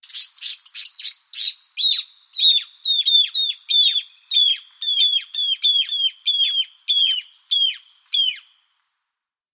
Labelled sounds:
Orange-eyed Thornbird (Phacellodomus erythrophthalmus)
- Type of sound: call, song
- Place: Paraty, Angra dos Reis, Rio de Janeiro, Brazil
- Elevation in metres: 40
- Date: 2015-12-10 17:05
- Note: song of a pair, same birds as XC294518